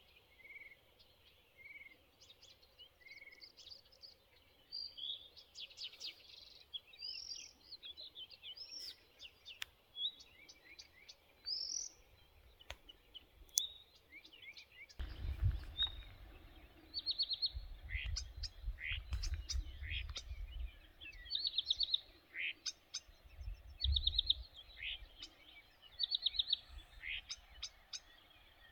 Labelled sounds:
Blyth's Reed Warbler (Acrocephalus dumetorum)
- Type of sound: song